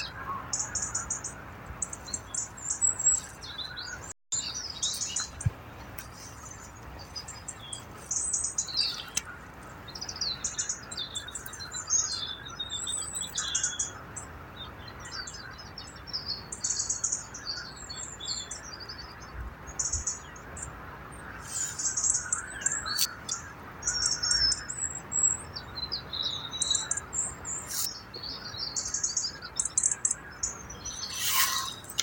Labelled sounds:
European Robin (Erithacus rubecula)
- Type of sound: call